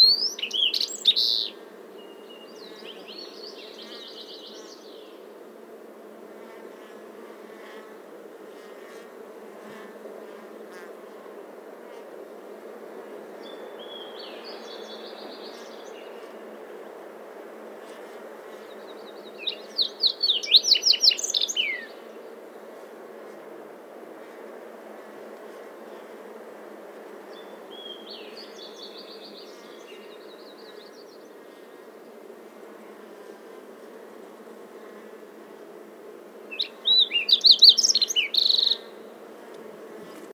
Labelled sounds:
Thick-billed Fox Sparrow (Passerella megarhyncha)
- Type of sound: song